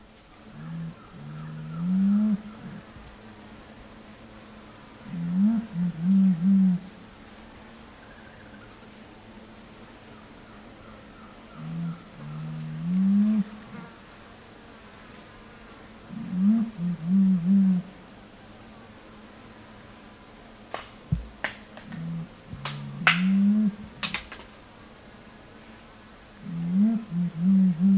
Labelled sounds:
Crestless Curassow (Mitu tomentosum)
- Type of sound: song
- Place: PNN Tuparro, Cumaribo, Vichada, Colombia
- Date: 2007-03-10